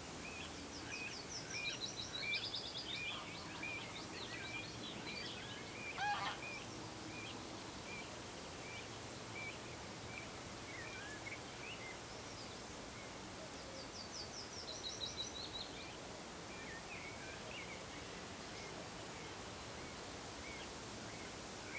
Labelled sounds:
Little Ringed Plover (Charadrius dubius)